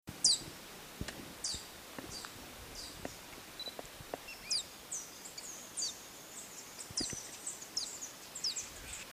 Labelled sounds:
Scale-throated Hermit (Phaethornis eurynome)
- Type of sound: call
- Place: Araponga, Minas Gerais, Brazil
- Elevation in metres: 950
- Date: 2013-06-01 10:00